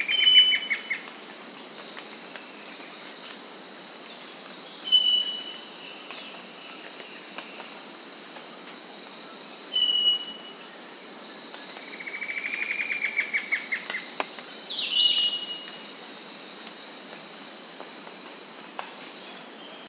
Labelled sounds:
Ancient Antwren (Herpsilochmus gentryi)
- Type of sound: song